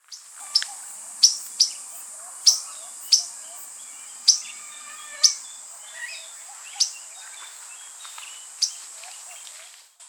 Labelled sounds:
Crimson Finch (Neochmia phaeton)
- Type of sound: call
- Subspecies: phaeton
- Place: Cattana Wetlands, Queensland, Australia
- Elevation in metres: 10
- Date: 2017-01-22 08:00